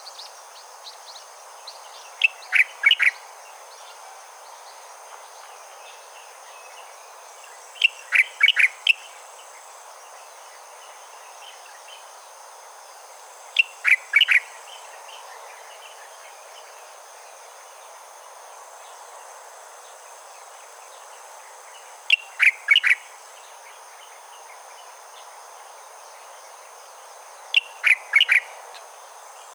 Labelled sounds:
Styan's Bulbul (Pycnonotus taivanus)
- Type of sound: song